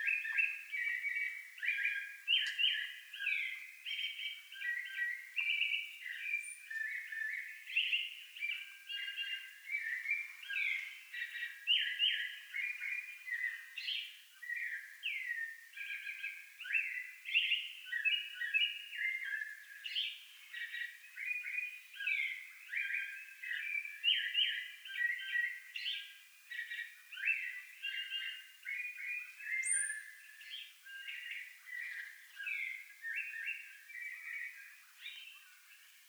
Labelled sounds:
White-throated Thrush (Turdus assimilis)